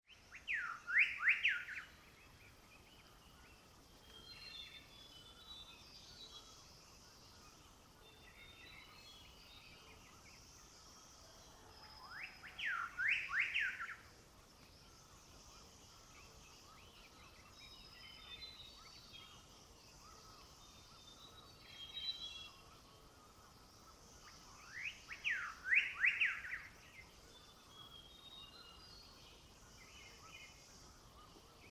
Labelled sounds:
Striated Laughingthrush (Grammatoptila striata)
- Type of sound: call, song
- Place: Kechuperi, West Sikkim, Sikkim, India
- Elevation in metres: 2200
- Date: 2017-06-01 05:29